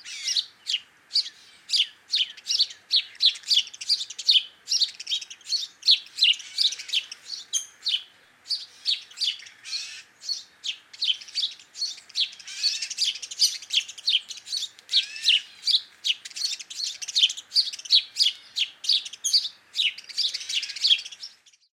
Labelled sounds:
House Sparrow (Passer domesticus)